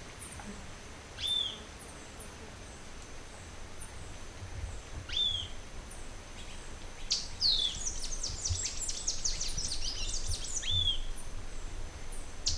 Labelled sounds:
Black-throated Antbird (Myrmophylax atrothorax)